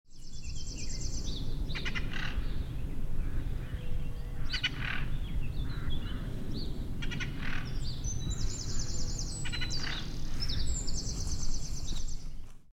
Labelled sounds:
Eurasian Jay (Garrulus glandarius)
- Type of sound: imitation
- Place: Le Hucel, Thollon-les-Mémises, Haute-Savoie, France
- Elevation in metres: 900
- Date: 2013-04-23